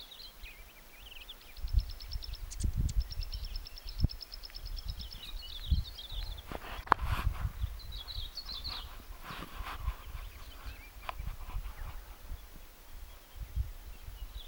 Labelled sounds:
Yellow-bellied Eremomela (Eremomela icteropygialis)
- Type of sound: call